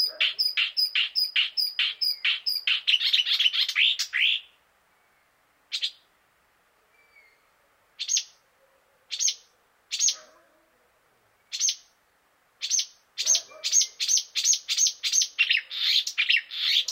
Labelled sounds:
Marsh Warbler (Acrocephalus palustris)
- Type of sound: song